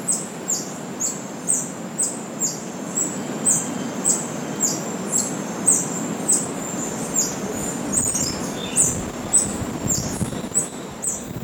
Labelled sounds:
Blue-chested Hummingbird (Polyerata amabilis)
- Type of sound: song